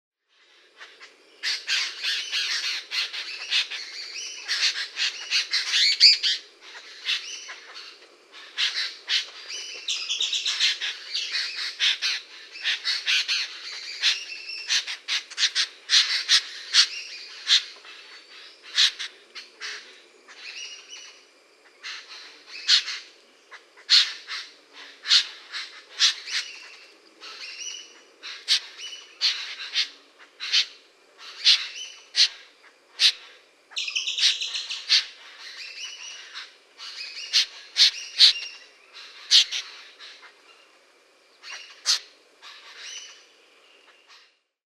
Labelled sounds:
Jungle Babbler (Argya striata)
- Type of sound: call
- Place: Thattekad--The Hornbill Camp, Ernakulam County, Kerala, India
- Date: 2017-04-11 12:00